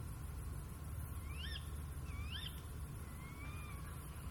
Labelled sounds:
Tawny Owl (Strix aluco)
- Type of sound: call
- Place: Region Hannover (near Uetze), Niedersachsen, Germany
- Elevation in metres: 50
- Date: 2021-08-25 03:15
- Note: Tascam DR-05X –DayMiG recording - not modified. Habitat: Edge of a forest with fields